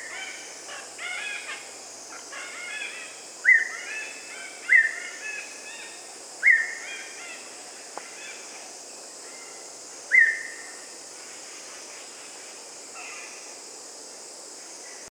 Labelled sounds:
Blue-eared Barbet (Psilopogon duvaucelii)
- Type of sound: song